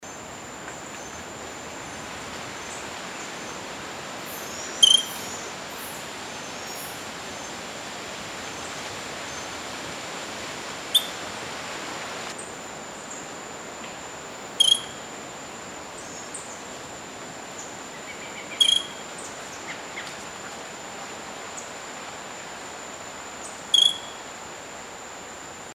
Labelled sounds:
Scale-crested Pygmy Tyrant (Lophotriccus pileatus)
- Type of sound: call
- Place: Altos del Torreón, Altos de Cerro Azul, Panama
- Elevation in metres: 800
- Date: 2013-02-11 09:00